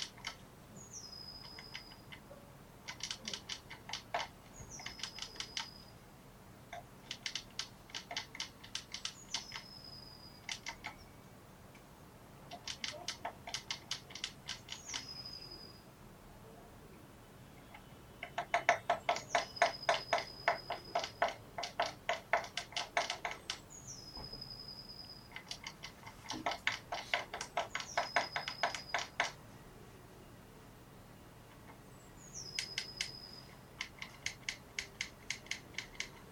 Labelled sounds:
Eurasian Blue Tit (Cyanistes caeruleus)
- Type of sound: Tapping